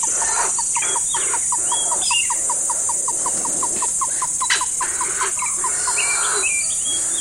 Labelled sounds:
Malabar Pied Hornbill (Anthracoceros coronatus)
- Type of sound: call
- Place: Kalavande, Chiplun, India
- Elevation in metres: 130
- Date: 2011-05-01 08:00